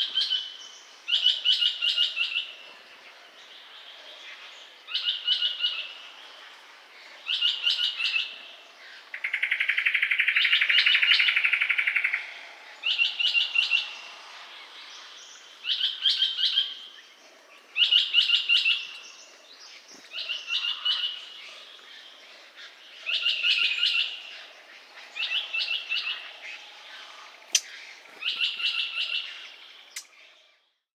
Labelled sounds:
Australian Logrunner (Orthonyx temminckii)
- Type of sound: song